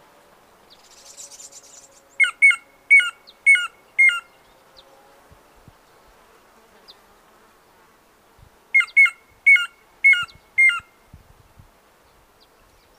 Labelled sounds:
Cajamarca Antpitta (Grallaria cajamarcae)
- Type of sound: song